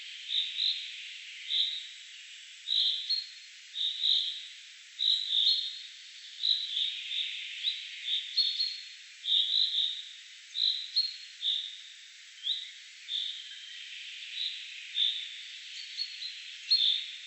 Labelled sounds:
Common Chaffinch (Fringilla coelebs)